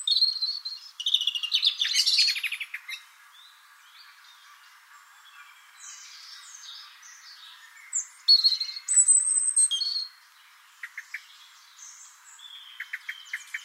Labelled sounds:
European Robin (Erithacus rubecula)
- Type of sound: song